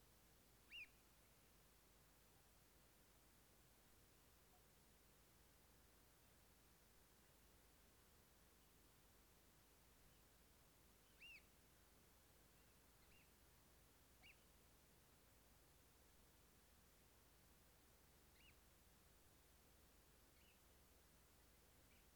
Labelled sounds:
Eurasian Oystercatcher (Haematopus ostralegus)
- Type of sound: nocturnal flight call